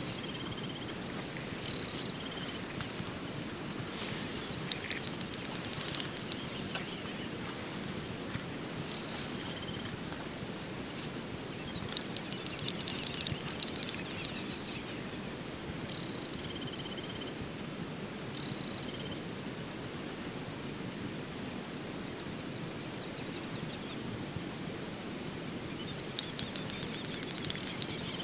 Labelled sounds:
Great Snipe (Gallinago media)
- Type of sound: song